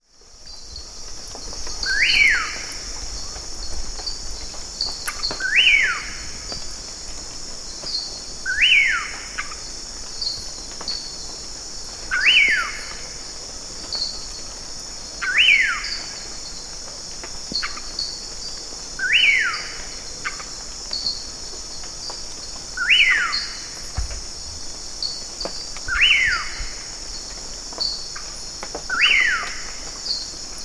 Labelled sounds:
Pauraque (Nyctidromus albicollis)
- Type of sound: song
- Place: Selva Bananito, Limón, Costa Rica
- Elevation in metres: 70
- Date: 2021-10-14 05:01